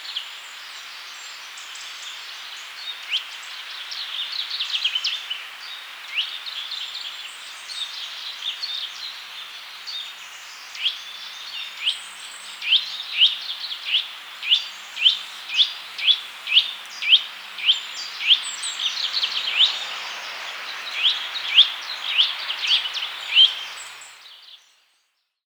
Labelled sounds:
Eurasian Nuthatch (Sitta europaea)
- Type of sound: call